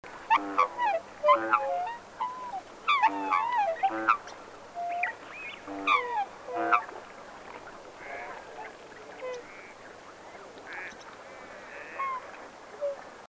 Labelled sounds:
Black Swan (Cygnus atratus)
- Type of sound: call
- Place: Copley (retention dam), South Australia, Australia
- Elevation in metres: 170
- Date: 2015-10-24 14:20